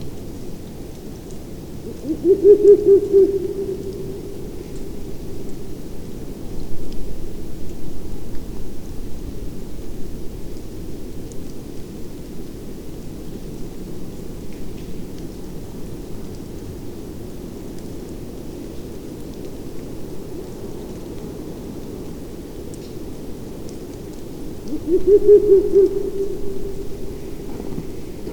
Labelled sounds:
Ural Owl (Strix uralensis)
- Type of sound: alarm call